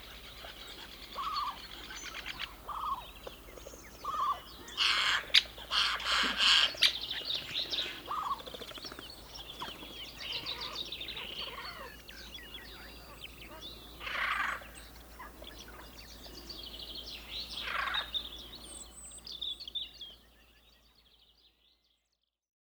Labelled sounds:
Eurasian Jay (Garrulus glandarius)